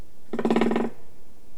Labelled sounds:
Great Spotted Woodpecker (Dendrocopos major)
- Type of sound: drumming
- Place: Fénis, Aosta Valley, Italy
- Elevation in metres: 1700
- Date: 2024-03-17 06:05